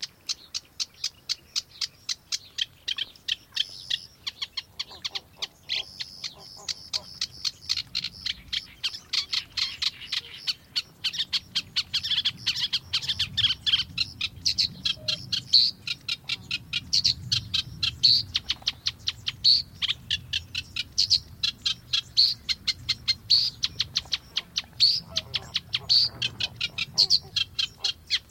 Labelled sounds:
African Reed Warbler (Acrocephalus baeticatus)
- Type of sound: song